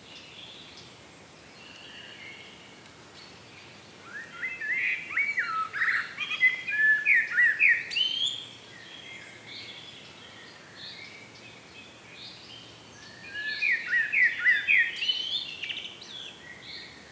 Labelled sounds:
Common Blackbird (Turdus merula)
- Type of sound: song